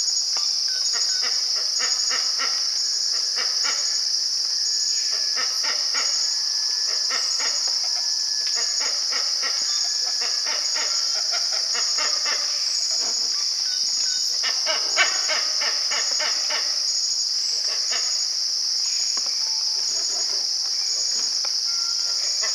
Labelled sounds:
Blyth's Hornbill (Rhyticeros plicatus)
- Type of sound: call